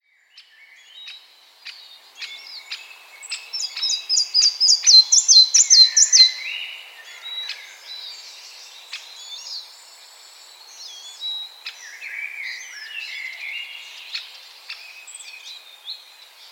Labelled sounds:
Red-breasted Flycatcher (Ficedula parva)
- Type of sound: aberrant, song
- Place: Ängesböleberget, Sipoonkorpi, Sipoo, Uusimaa, Finland
- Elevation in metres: 30
- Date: 2020-06-01 05:00
- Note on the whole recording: The bird changes between two different phrase types